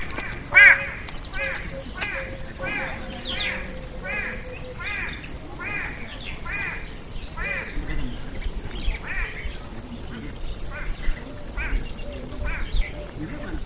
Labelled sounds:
White-bellied Go-away-bird (Crinifer leucogaster)
- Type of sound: call
- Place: Robert's Camp, Lake Baringo, Kenya
- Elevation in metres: 970
- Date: 2010-09-09 12:30